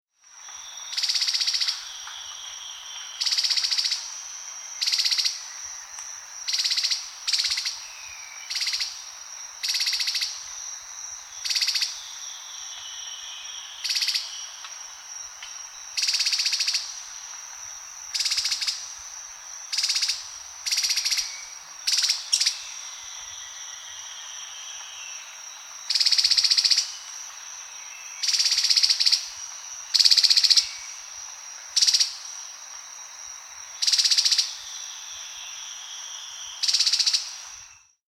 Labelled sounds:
Spot-winged Antbird (Myrmelastes leucostigma)
- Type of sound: call
- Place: ACTS Explornapo, Loreto, Peru
- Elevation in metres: 120
- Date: 2010-07-23 6:30